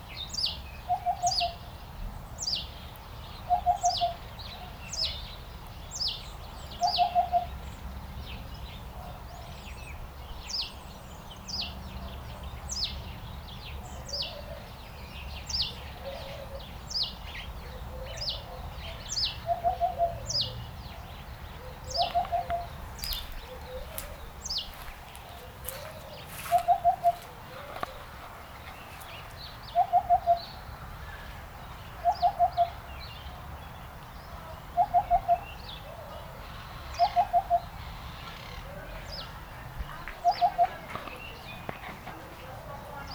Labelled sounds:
African Hoopoe (Upupa africana)
- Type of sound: call